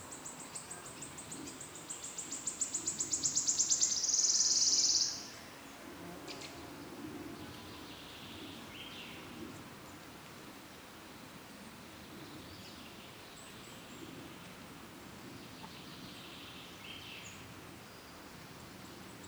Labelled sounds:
Wood Warbler (Phylloscopus sibilatrix)
- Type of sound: song